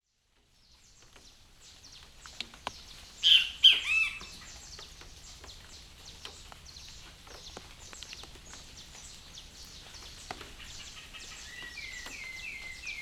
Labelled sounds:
Great Kiskadee (Pitangus sulphuratus)
- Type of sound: song
- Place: Brasília, Distrito Federal, Brazil
- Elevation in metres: 1200
- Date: 2024-02-21 06:00
- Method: in the hand
- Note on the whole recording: em área urbana